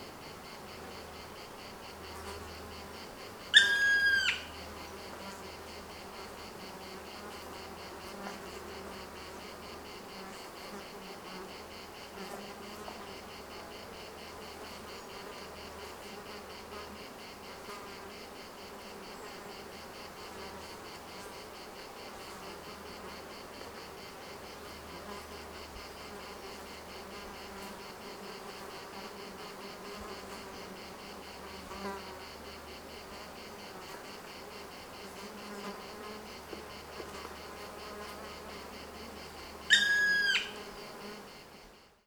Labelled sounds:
Black Woodpecker (Dryocopus martius)
- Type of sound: call